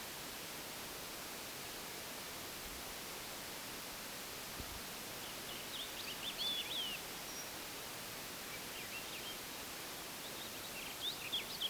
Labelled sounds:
Olive-sided Flycatcher (Contopus cooperi)
- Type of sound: song